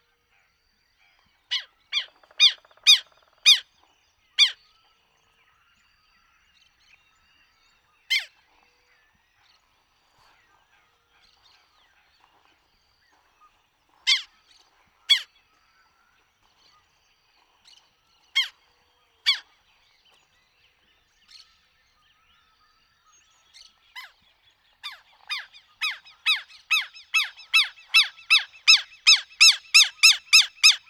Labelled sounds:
Southern Lapwing (Vanellus chilensis)
- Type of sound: call